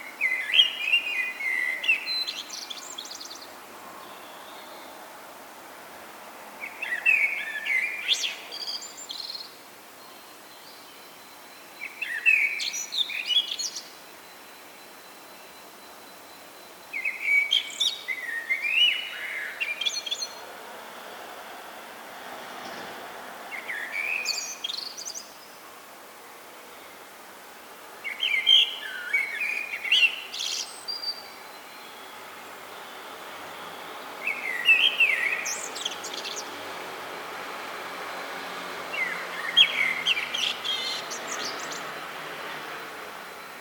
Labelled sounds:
Common Blackbird (Turdus merula)
- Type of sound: song